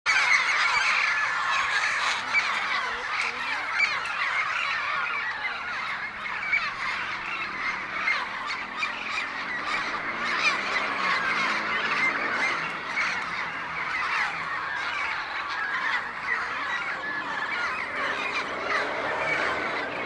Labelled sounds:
Turquoise-fronted Amazon (Amazona aestiva)
- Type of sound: call
- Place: Foz do Iguaçu, Foz do Iguaçu, Paraná, Brazil
- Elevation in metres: 200
- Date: 2021-02-17 19:35